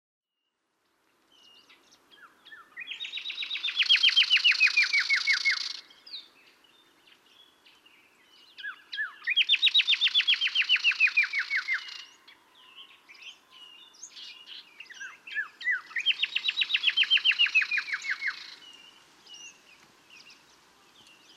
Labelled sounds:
Abyssinian Catbird (Sylvia galinieri)
- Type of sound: song
- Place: Dinsho Headquarters, Ethiopia
- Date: 2015-12-09 16:00